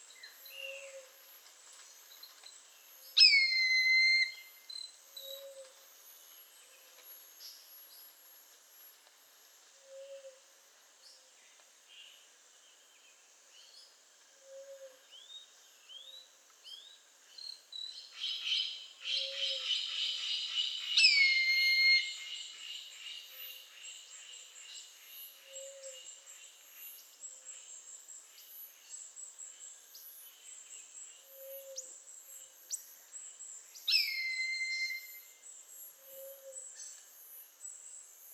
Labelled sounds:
Slate-colored Hawk (Buteogallus schistaceus)
- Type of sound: call